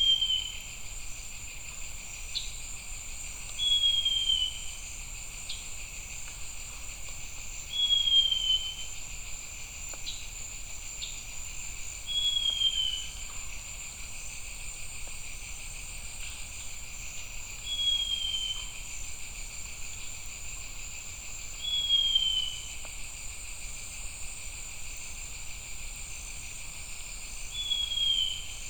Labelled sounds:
Collared Gnatwren (Microbates collaris)
- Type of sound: song